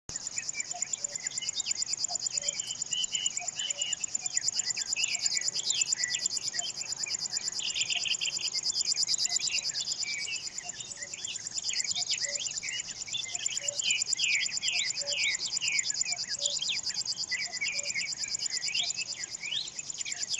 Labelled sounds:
River Warbler (Locustella fluviatilis)
- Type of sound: song
- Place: Dahme-Spreewald (near Heidesee), Brandenburg, Germany
- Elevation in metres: 40
- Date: 2015-06-21 04:10